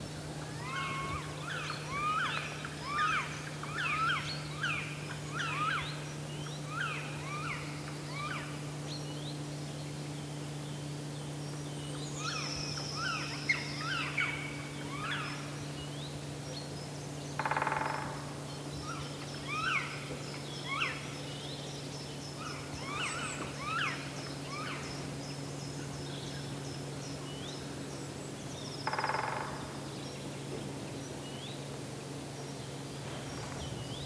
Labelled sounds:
Black Woodpecker (Dryocopus martius)
- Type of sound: call
- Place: Kalmthout, Antwerpen, Vlaanderen, Belgium
- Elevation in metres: 20
- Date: 2021-03-06 00:00